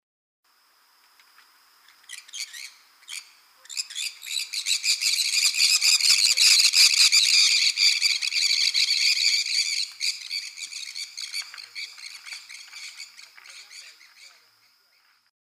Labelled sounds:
Maroon-tailed Parakeet (Pyrrhura melanura)
- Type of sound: take-off calls
- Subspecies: pacifica
- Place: Cotopaxi: Las Palmas-La Chala, Ecuador
- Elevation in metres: 1750
- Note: Moore et al. 2013: Bird Sounds of Ecuador DVD Medium-sized flock